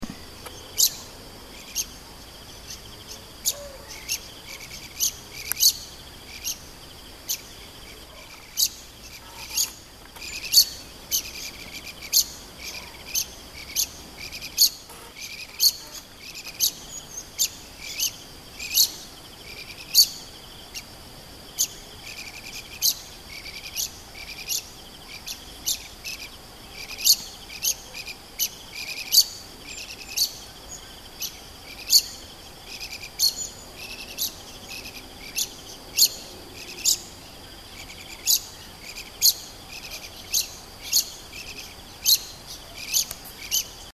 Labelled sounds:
Rufous Babbler (Argya subrufa)
- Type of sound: call
- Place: Ibnivalvadi Rural, Kodagu, Karnataka, India
- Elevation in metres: 1200
- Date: 2014-08-18 06:30